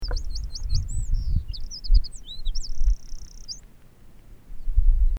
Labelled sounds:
Eurasian Wren (Troglodytes troglodytes)
- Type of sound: song
- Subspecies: zetlandicus
- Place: Virkie, Shetland Islands, Scotland, United Kingdom
- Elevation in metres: 10
- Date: 2020-04-29 10:00
- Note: Song from bird at top of geo